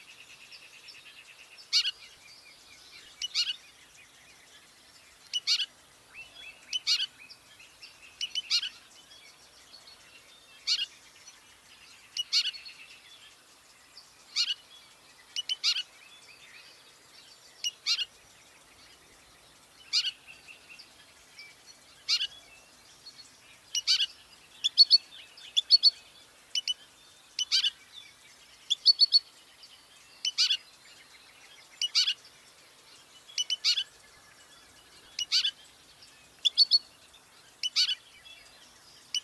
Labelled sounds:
Lawrence's Goldfinch (Spinus lawrencei)